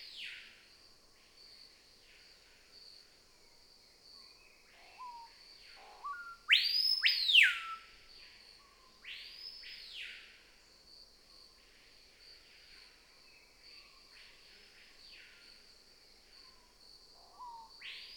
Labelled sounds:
Screaming Piha (Lipaugus vociferans)
- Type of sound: song